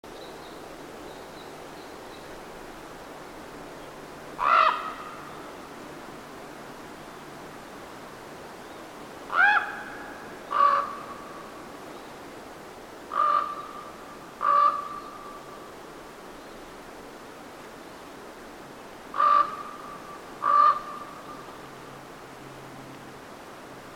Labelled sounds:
Northern Raven (Corvus corax)
- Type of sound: call
- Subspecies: principalis
- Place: Boston Hollow Road, Ashford, Windham County, Connecticut, United States
- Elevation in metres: 220
- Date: 2017-05-03 04:00
- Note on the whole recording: Several recordings of this same bird. Pair usually nests nearby